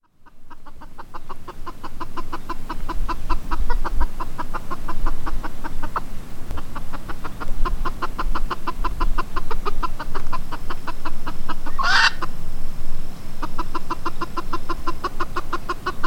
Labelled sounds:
Red Junglefowl (Gallus gallus)
- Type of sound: call
- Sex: female
- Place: KM34.5 Ridge Fork, Doi Inthanon National Park, Thailand
- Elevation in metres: 1600
- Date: 2014-07-08 15:30